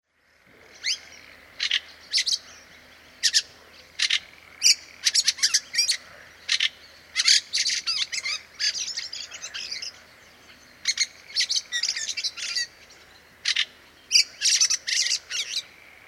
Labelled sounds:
Fieldfare (Turdus pilaris)
- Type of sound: song
- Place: Dviete, Ilūkstes novads, Latvia
- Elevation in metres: 100
- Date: 2013-06-04 03:10